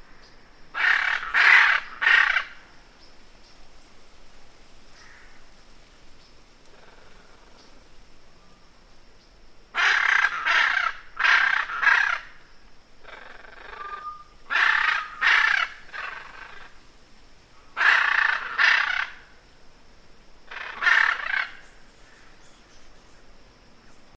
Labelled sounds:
Hyacinth Macaw (Anodorhynchus hyacinthinus)
- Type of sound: call